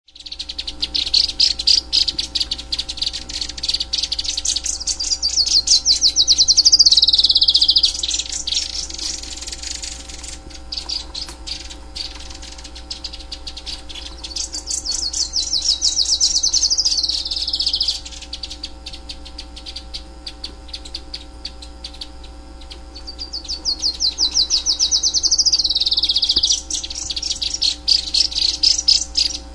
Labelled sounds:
Pale-legged Warbler (Myiothlypis signata)
- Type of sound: call, song
- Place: Abra Marancunca, Puno, Peru
- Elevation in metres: 2110
- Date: 2011-05-24 14:45
- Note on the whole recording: After playback, at least 4. Wihtin 2 m. of ground in bamboo understory